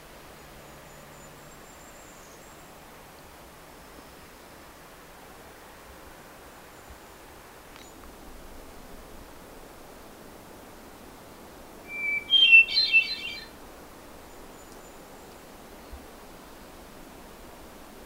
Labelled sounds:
Hermit Thrush (Catharus guttatus)
- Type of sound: song